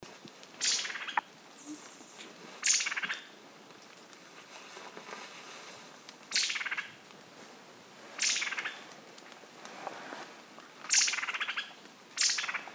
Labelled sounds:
White-whiskered Laughingthrush (Trochalopteron morrisonianum)
- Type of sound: alarm call, call
- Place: Dasyeushan Forest Reserve (upper section), Taiwan
- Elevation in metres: 2500
- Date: 2014-05-29 15:50
- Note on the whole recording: I am not sure if this is an alarm or other type of call